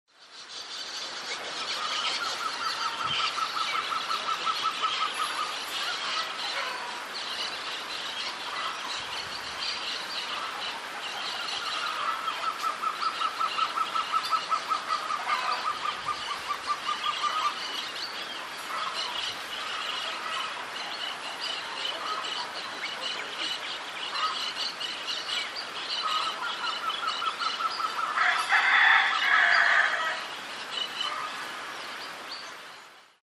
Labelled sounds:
Gartered Trogon (Trogon caligatus)
- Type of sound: song
- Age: adult
- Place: Balsas, Balsas, El Oro, Ecuador
- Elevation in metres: 950
- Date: 2020-02-15 08:30